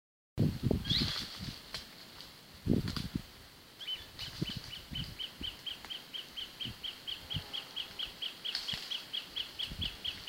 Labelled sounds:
Magdalena Tapaculo (Scytalopus rodriguezi)
- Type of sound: song
- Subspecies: rodriguezi
- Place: Finca Merenberg, Colombia
- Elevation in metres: 2300
- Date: 2014-09-17 10:30
- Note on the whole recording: Different individual from that in XC203533